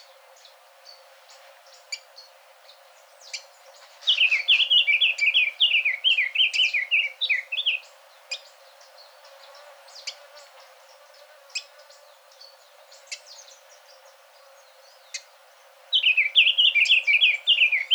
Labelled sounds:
Diademed Tanager (Stephanophorus diadematus)
- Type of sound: song